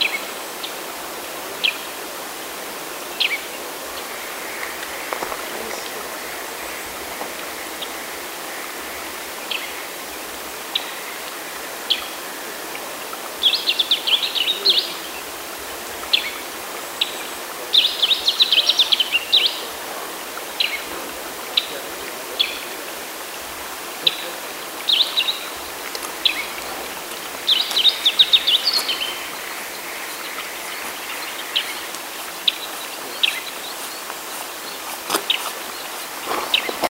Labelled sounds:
Red Crossbill (Loxia curvirostra)